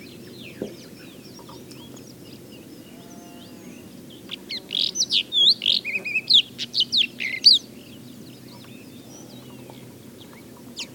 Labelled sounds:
Sabota Lark (Calendulauda sabota)
- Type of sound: song